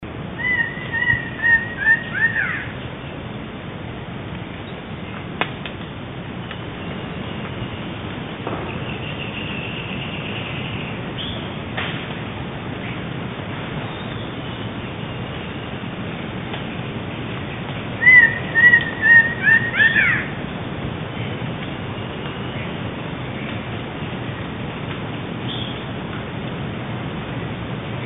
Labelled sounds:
Mouse-colored Antshrike (Thamnophilus murinus)
- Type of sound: song
- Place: left bank of the Amazon River, Óbidos, Pará state, Brazil
- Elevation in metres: 45
- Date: 2009-01-16 11:15